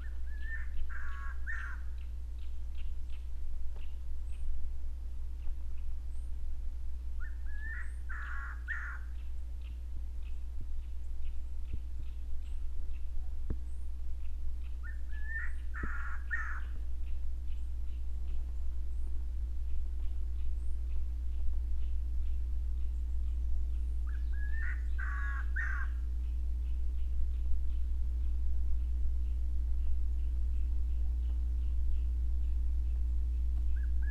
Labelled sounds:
Chestnut-crowned Antpitta (Grallaria ruficapilla)